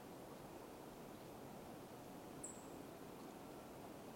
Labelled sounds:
Song Thrush (Turdus philomelos)
- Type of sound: call, flight call, nocturnal flight call
- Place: Filey, North Yorkshire, United Kingdom
- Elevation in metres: 50
- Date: 2020-11-08 22:20